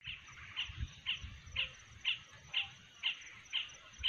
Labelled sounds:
Spot-flanked Barbet (Tricholaema lacrymosa)
- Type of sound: call
- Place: Mandegee farm, oloitoktok, Kenya
- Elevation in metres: 1500
- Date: 2020-10-09 16:00
- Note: heard between branches in a fig tree